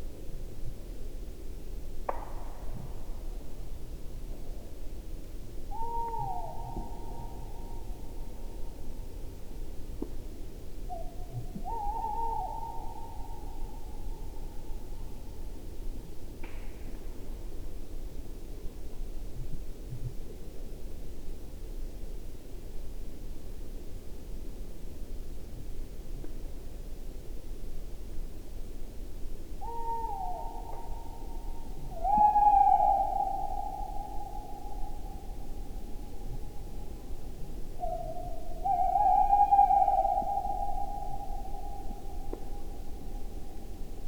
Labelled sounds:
Tawny Owl (Strix aluco)
- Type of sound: song